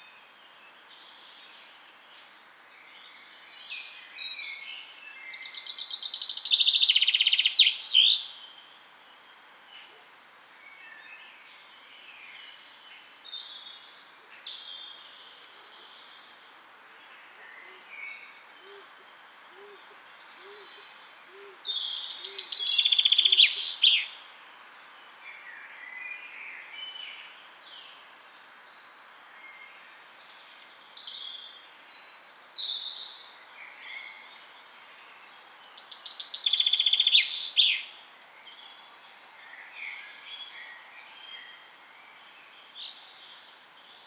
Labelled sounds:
Common Chaffinch (Fringilla coelebs)
- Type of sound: song